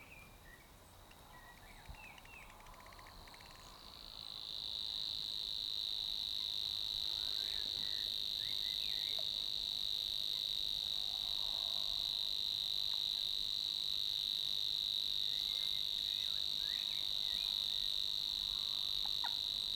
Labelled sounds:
Savi's Warbler (Locustella luscinioides)
- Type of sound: song